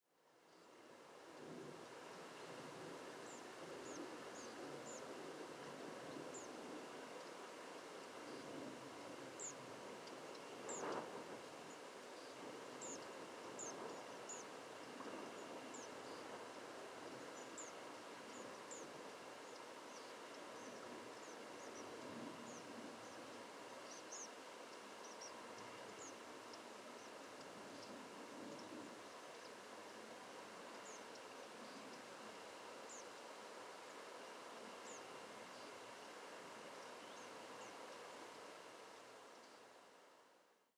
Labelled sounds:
Tree Pipit (Anthus trivialis)
- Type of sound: call, flight call
- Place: Landsort, Nynäshamn Municipality, Stockholms län, Sweden
- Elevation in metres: 10
- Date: 2023-09-02 06:30